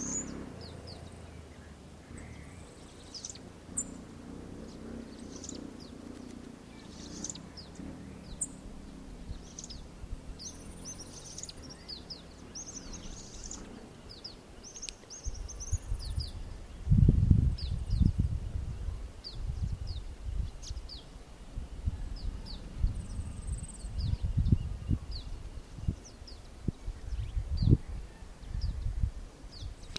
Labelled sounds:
Blue-and-white Swallow (Pygochelidon cyanoleuca)
- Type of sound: song